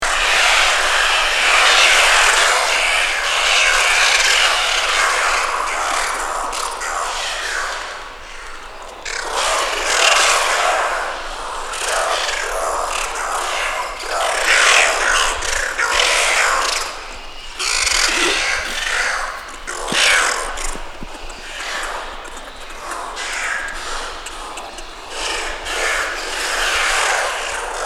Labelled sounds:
Oilbird (Steatornis caripensis)
- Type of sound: call
- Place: Cerro Roraima, Bolivar, Venezuela
- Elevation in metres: 2700
- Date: 2008-07-05 14:30
- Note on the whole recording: highest known colony in the world; also unusual in that many nests are in full sunlight